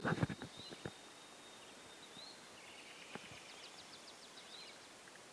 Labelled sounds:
Yellow-bellied Flycatcher (Empidonax flaviventris)
- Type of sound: song
- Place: Algonquin Highlands, Haliburton County, Ontario, Canada
- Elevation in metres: 380
- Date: 2015-07-14 07:30
- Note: Sings 'pu-weee' call 3 times in recording. Think this is likely Yellow-bellied flycatcher. Mainly because of spruce bog habitat but also because it seems slightly less musical then Eastern Pewee. Both species could be present in the area as this bog is adjacent to mature deciduous forest. Singing from spruce/tamarack low area adjacent to Livingstone Lake Rd and creek